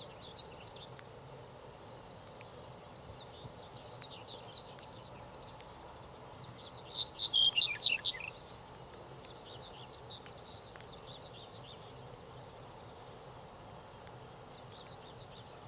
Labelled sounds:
Black-headed Bunting (Emberiza melanocephala)
- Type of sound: song